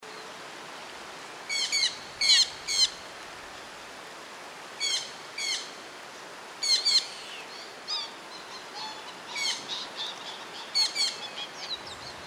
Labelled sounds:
Jandaya Parakeet (Aratinga jandaya)
- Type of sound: call
- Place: Caxingó, state of Piauí., Brazil
- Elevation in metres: 80
- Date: 2009-04-14 15:50